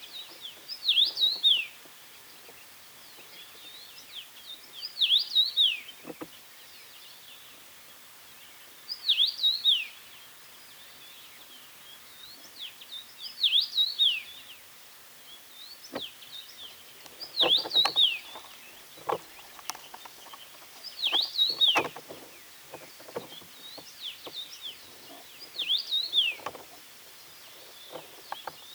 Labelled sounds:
Common Rosefinch (Carpodacus erythrinus)
- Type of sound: song
- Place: Tähtvere Parish, Tartu maakond, Estonia
- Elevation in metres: 30
- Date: 2020-07-05 05:00